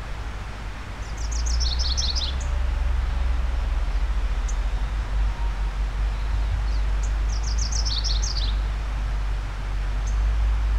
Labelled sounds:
MacGillivray's Warbler (Geothlypis tolmiei)
- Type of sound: song